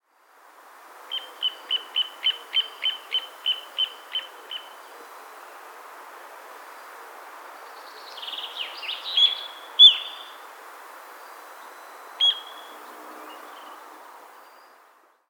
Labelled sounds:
Little Ringed Plover (Charadrius dubius)
- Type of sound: alarm call, call
- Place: Sarfvik, Kirkkonummi, Uusimaa, Finland
- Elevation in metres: 30
- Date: 2017-07-02 20:33